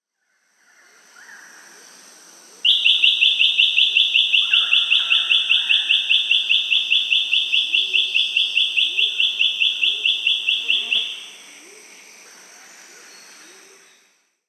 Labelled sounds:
White-throated Treecreeper (Cormobates leucophaea)
- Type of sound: song
- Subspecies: minor
- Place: Tully Falls National Park, Queensland, Australia
- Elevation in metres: 850
- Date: 2017-01-23 08:30